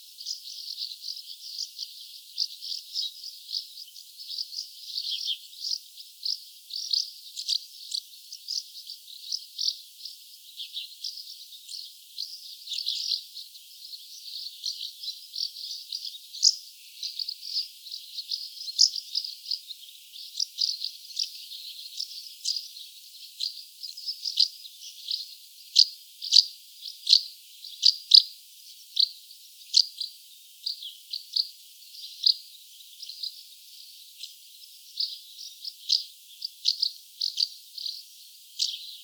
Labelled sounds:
Common House Martin (Delichon urbicum)
- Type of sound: call